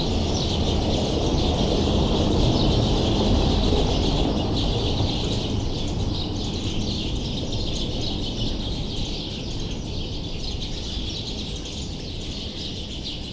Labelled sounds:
House Sparrow (Passer domesticus)
- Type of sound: song